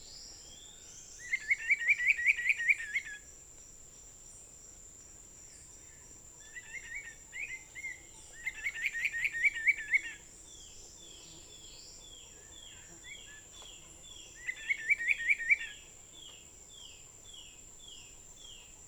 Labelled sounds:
Bright-rumped Attila (Attila spadiceus)
- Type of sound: song